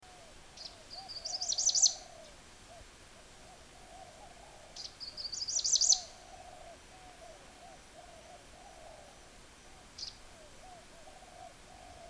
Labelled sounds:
Grey-breasted Prinia (Prinia hodgsonii)
- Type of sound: call, song
- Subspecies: erro
- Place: Andong Bor Community Forest, Oddar Meanchey Province, Cambodia
- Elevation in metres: 60
- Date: 2010-11-08 10:00